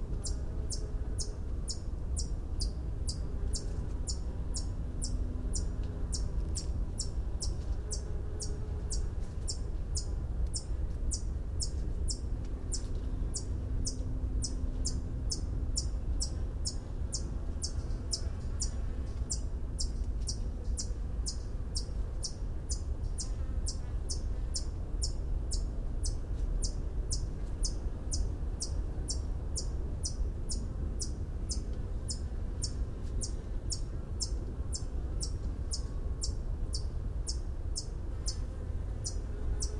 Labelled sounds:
White-eared Hummingbird (Basilinna leucotis)
- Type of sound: song